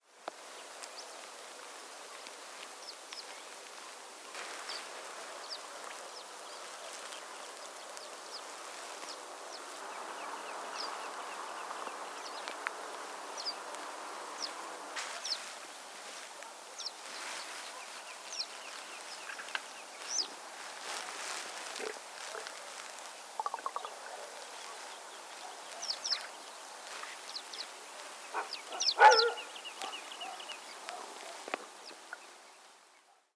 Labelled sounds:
Western Yellow Wagtail (Motacilla flava)
- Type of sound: song
- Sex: male
- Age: adult
- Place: Salekhard, Priuralsky District, Yamalo-Nenetskiy, Russian Federation
- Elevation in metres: 10
- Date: 2018-06-07 09:00
- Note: Male without supercilium. Same individual as in XC675671